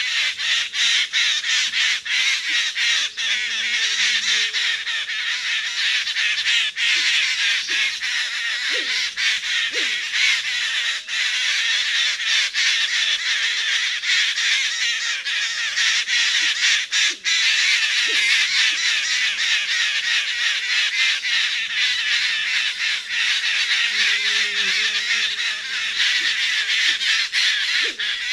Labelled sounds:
San Blas Jay (Cyanocorax sanblasianus)
- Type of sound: call